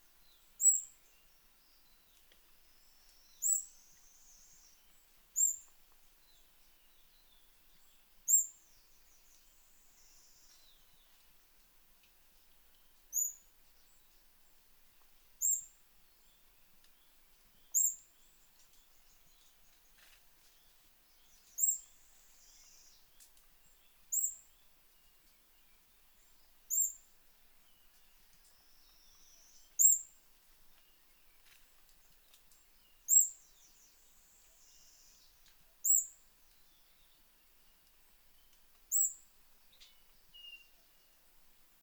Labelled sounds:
Scarlet-breasted Fruiteater (Pipreola frontalis)
- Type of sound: call